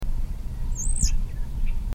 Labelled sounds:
Fiscal Flycatcher (Melaenornis silens)
- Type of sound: call
- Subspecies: silens
- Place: Grotto Bay area, South Africa
- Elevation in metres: 150
- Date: 2009-11-03 07:02